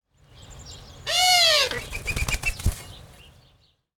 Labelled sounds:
Eurasian Collared Dove (Streptopelia decaocto)
- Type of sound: flight call
- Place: Cordes-sur-Ciel, Tarn, Occitanie, France
- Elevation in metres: 280
- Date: 2022-02-22 15:15
- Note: fr2 + stereo clippy em272